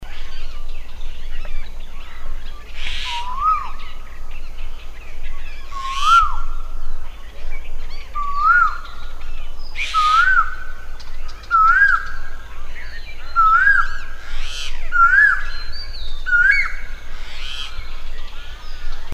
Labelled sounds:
Asian Koel (Eudynamys scolopaceus)
- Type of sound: song
- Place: Nameri National Park, Assam, India
- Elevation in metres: 100
- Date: 2011-04-24 06:00